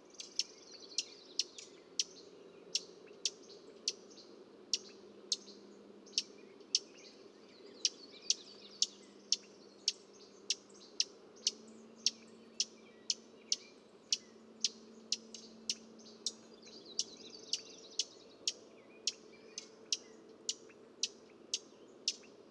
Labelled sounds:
Lincoln's Sparrow (Melospiza lincolnii)
- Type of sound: call